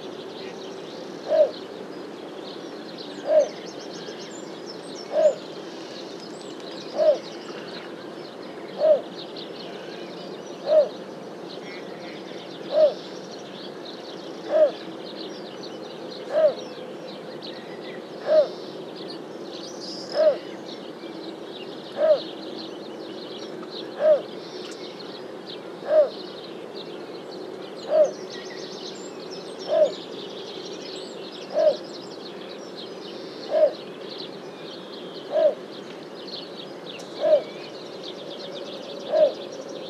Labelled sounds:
Little Bittern (Ixobrychus minutus)
- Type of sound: song